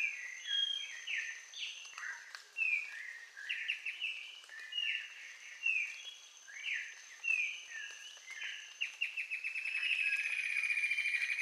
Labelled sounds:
Straight-billed Woodcreeper (Dendroplex picus)